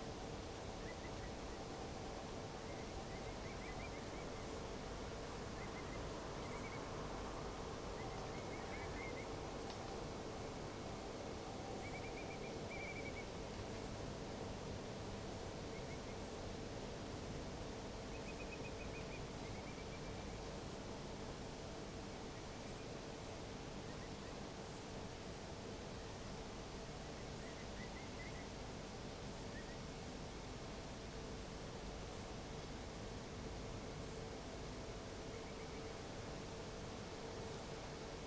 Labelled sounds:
Eurasian Whimbrel (Numenius phaeopus)
- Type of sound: nocturnal flight call